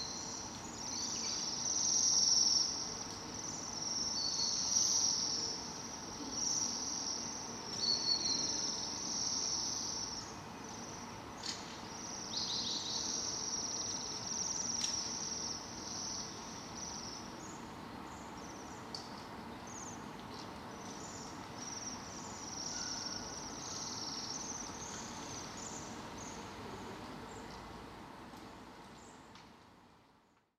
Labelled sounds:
Bohemian Waxwing (Bombycilla garrulus)